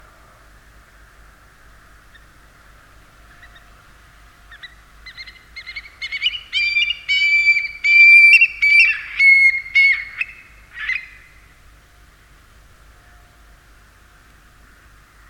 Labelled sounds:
Eurasian Stone-curlew (Burhinus oedicnemus)
- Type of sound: nocturnal flight call, song
- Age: adult
- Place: Arrondissement d'Orléans (near Chécy), Loiret, Centre-Val de Loire, France
- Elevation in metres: 110
- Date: 2022-04-29 01:46
- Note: nicheurs locaux